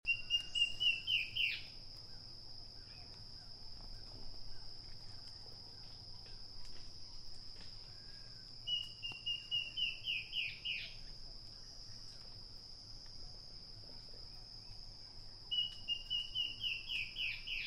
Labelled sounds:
Imeri Warbling Antbird (Hypocnemis flavescens)
- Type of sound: song
- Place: Cano Vitina, Inirida, Guainia, Colombia
- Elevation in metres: 110
- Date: 2017-02-16 06:30